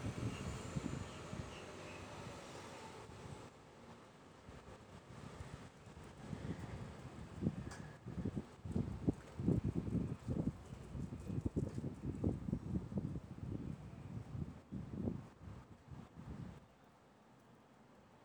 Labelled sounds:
Common Myna (Acridotheres tristis)
- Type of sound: song